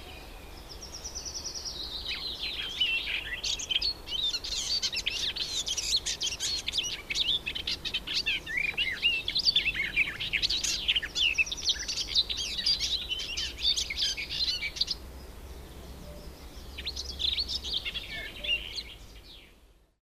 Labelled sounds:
Garden Warbler (Sylvia borin)
- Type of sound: song